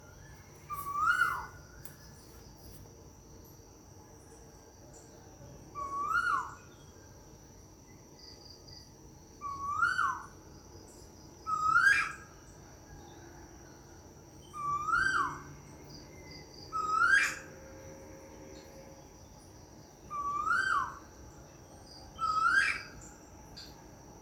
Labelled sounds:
Asian Koel (Eudynamys scolopaceus)
- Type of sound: call
- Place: Lampang, Mueang Lampang District, Lampang, Thailand
- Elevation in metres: 240
- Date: 2022-04-14 04:30